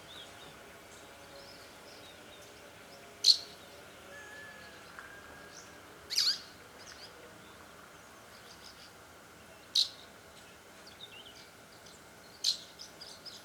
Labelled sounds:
Eurasian Crag Martin (Ptyonoprogne rupestris)
- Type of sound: call